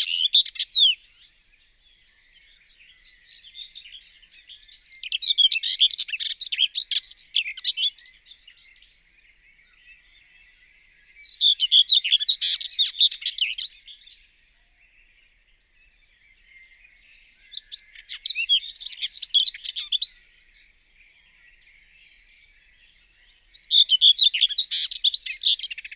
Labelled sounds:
Common Whitethroat (Curruca communis)